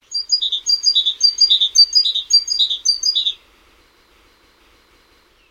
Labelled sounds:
Great Tit (Parus major)
- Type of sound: song
- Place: Gmina Białowieża (near Budy), hajnowski, podlaskie, Poland
- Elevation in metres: 160
- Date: 2011-05-24 06:30